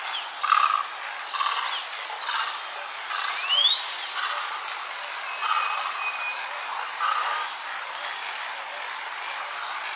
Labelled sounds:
Great Egret (Ardea alba)
- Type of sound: song
- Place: Costa del Este, near Panama City, Panama
- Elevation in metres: 0
- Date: 2020-05-17 07:22